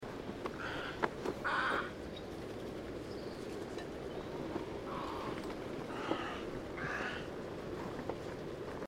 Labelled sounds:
Snowy Egret (Egretta thula)
- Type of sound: alarm call, flight call
- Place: Bright Hall, Saint Lucy, Barbados
- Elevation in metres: 40
- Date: 2019-08-25 12:30